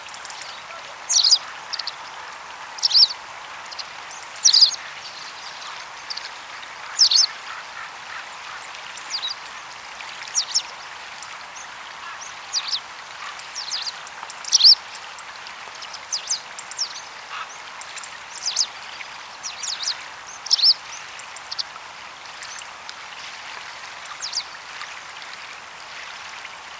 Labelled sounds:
White Wagtail (Motacilla alba)
- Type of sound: call
- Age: adult
- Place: Zagreb, Grad Zagreb, Croatia
- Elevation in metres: 110
- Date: 2024-01-14 09:45